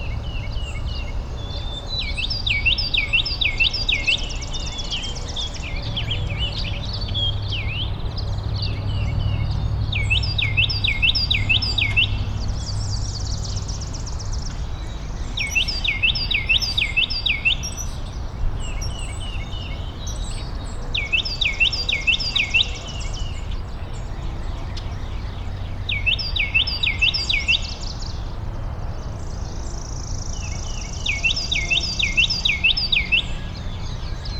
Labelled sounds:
Carolina Wren (Thryothorus ludovicianus)
- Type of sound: song